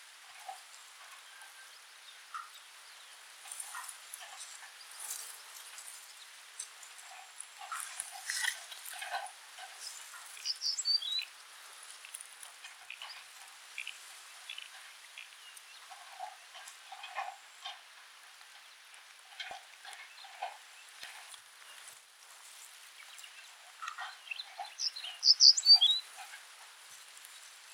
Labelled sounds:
Crested Bunting (Emberiza lathami)
- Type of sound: song